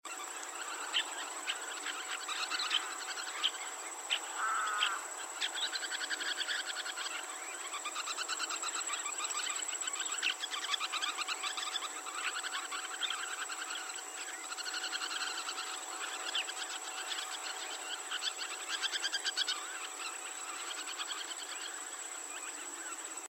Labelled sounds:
Semipalmated Sandpiper (Calidris pusilla)
- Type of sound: call, flock calls
- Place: Heislerville, NJ, United States
- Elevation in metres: 0
- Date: 2009-06-06